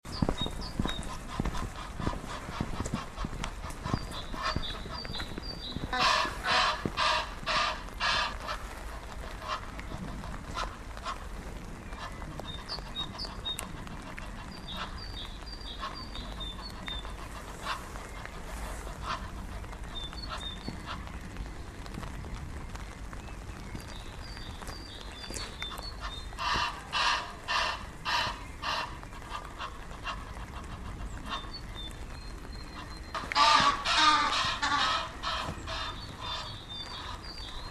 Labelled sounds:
Egyptian Goose (Alopochen aegyptiaca)
- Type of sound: call
- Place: Königstuhl Heidelberg, Germany
- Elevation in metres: 550
- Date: 2017-05-01 14:45